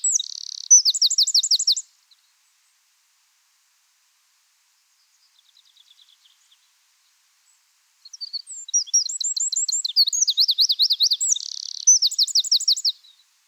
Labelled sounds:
Eurasian Wren (Troglodytes troglodytes)
- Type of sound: song